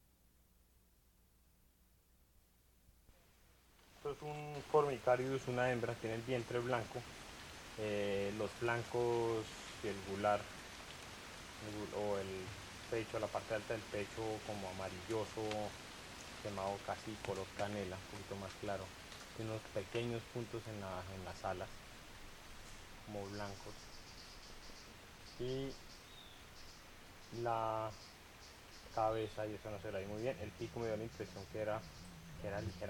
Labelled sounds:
Black-throated Antbird (Myrmophylax atrothorax)
- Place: PNN Chiribiquete, cunaré- Amú, Colombia
- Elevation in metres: 350
- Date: 2001-01-02